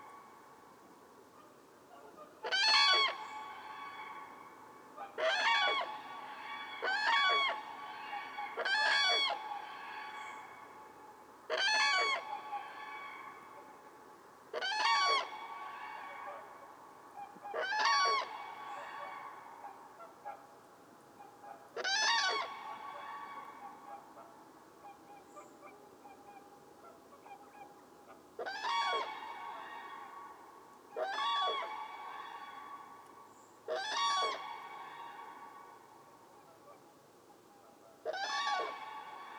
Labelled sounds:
Common Crane (Grus grus)
- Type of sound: call